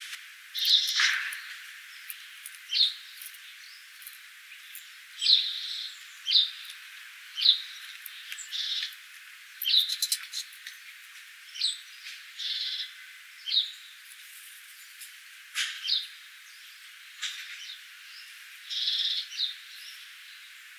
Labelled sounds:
House Sparrow (Passer domesticus)
- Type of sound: call
- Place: Augsburg, Vogelmauer 13, Germany
- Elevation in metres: 480
- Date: 2015-03-24
- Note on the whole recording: at my home - in backyard